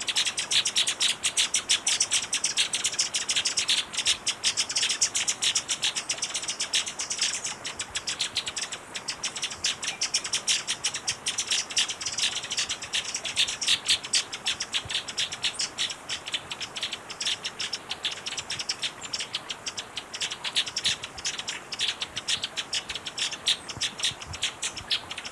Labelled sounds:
Rufous Wren (Cinnycerthia unirufa)
- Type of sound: alarm call